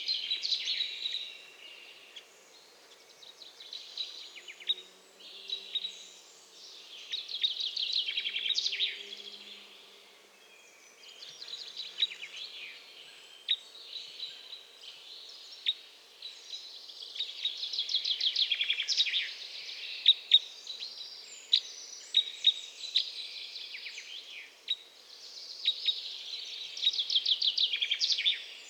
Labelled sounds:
Red Crossbill (Loxia curvirostra)
- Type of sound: flight call